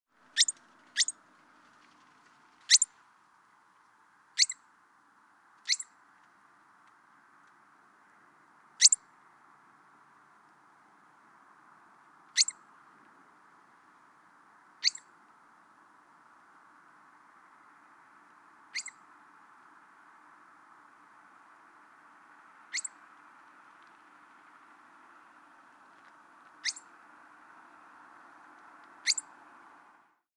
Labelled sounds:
Henderson's Ground Jay (Podoces hendersoni)
- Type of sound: call
- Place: Semi-desert west of Golmud, Qinghai, China
- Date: 2019-07-18 07:30